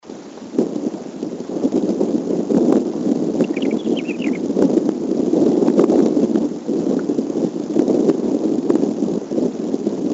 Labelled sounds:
Red-rumped Wheatear (Oenanthe moesta)
- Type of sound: call, song
- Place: Fort Bou-jerif, Guelmin, Morocco
- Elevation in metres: 300
- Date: 2009-08-16